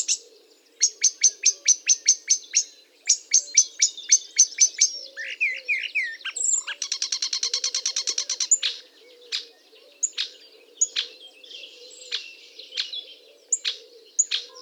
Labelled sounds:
Marsh Warbler (Acrocephalus palustris)
- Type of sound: song